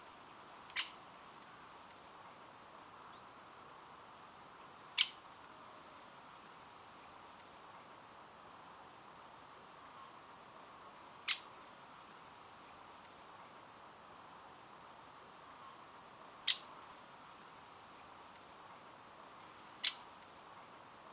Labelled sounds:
Great Spotted Woodpecker (Dendrocopos major)
- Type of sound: call
- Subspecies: pinetorum
- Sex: male
- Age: adult
- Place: Oudewater, Oudewater, Utrecht, Netherlands
- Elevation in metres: 0
- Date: 2019-09-21 10:23